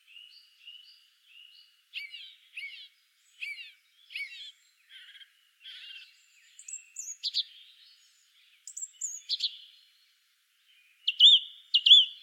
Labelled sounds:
Song Thrush (Turdus philomelos)
- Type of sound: song